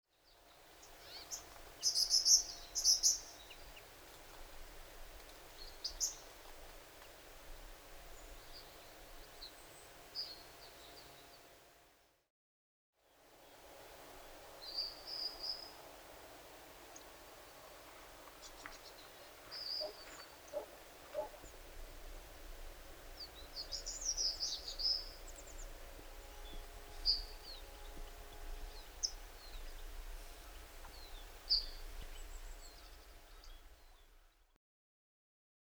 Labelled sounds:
Yellowhammer (Emberiza citrinella)
- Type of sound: call
- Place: Gmina Dzierzgowo, Mława County, Masovian Voivodeship, Poland
- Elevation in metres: 140
- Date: 2018-10-10 10:00